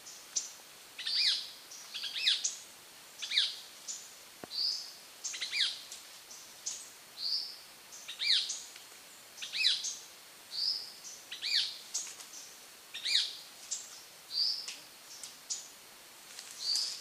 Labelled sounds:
White-collared Foliage-gleaner (Anabazenops fuscus)
- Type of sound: song